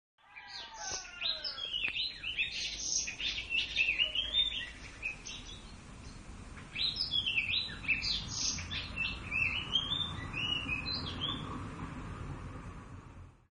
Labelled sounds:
Philippine Magpie-Robin (Copsychus mindanensis)
- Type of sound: song
- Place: CPAC, Murcia, Negros Occidental, Western Visayas, Philippines
- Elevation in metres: 220
- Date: 2016-12-14 13:00
- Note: Bird seen prior to recording